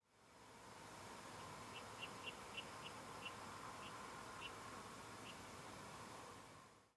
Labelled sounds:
Water Rail (Rallus aquaticus)
- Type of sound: nocturnal flight call
- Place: Kisa Kulla (near Kisa), Kinda Municipality, Östergötlands län, Sweden
- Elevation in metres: 130
- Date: 2022-04-19 01:45